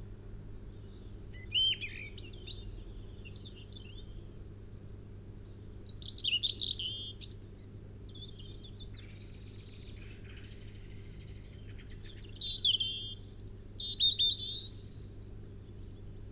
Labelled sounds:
European Robin (Erithacus rubecula)
- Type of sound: song